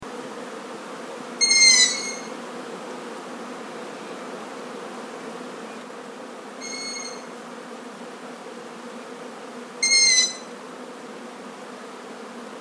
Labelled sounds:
Long-eared Owl (Asio otus)
- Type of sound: call
- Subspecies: otus
- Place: Fujin Hei Yupao National Wetlands Park, Heilongjiang, China
- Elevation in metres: 60
- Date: 2012-07-04 12:50